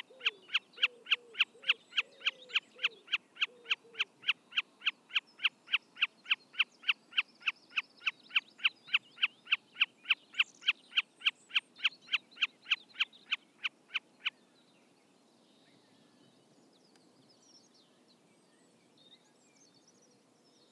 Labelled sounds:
Common Snipe (Gallinago gallinago)
- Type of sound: call